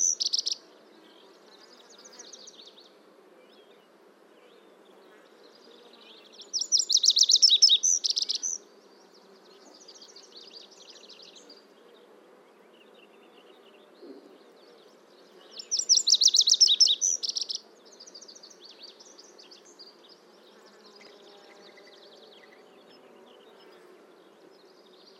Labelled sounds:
Lazuli Bunting (Passerina amoena)
- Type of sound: song